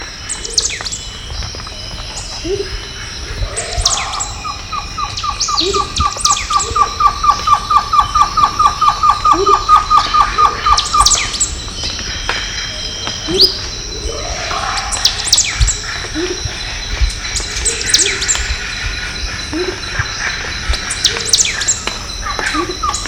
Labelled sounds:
White-lored Euphonia (Euphonia chrysopasta)
- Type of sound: song
- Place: Yasuni Research Station, Ecuador
- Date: 2002-09-27 06:20
- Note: Certainty: 80%. Perch height 30 m. Distance to mike: 30 m. series of five songs. Habitat: Evergreen lowland forest, Terra firme forest, Ridge-top. Ref: EC03A183